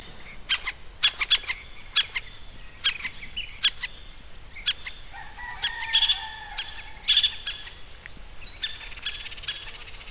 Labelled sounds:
Golden-cheeked Woodpecker (Melanerpes chrysogenys)
- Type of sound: call
- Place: Zipolite, Oaxaca 0 -, Mexico
- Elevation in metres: 20
- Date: 2001-03-15 07:30